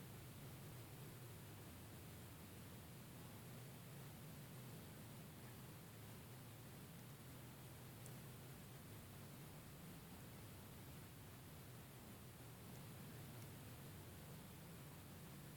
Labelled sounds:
Cream-colored Courser (Cursorius cursor)
- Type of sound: alarm call